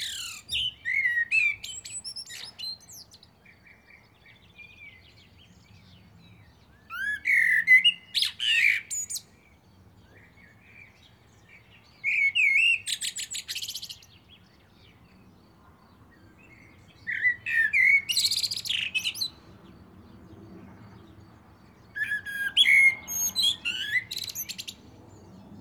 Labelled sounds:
Common Blackbird (Turdus merula)
- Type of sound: song